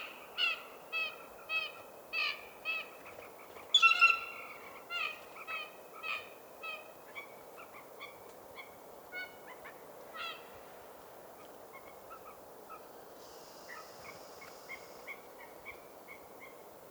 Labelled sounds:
Blue Jay (Cyanocitta cristata)
- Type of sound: call